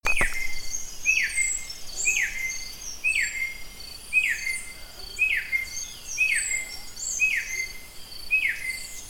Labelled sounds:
Stripe-breasted Wren (Cantorchilus thoracicus)
- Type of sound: masl approx song
- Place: El Copal Reserve, Costa Rica
- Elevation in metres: 1000
- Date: 2020-03-12 06:30